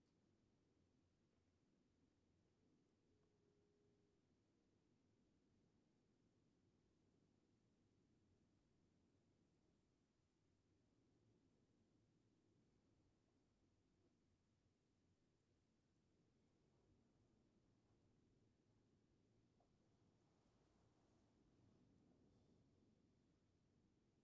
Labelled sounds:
Tosevsk's Plump Bush-cricket (Isophya tosevski)
- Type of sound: calling song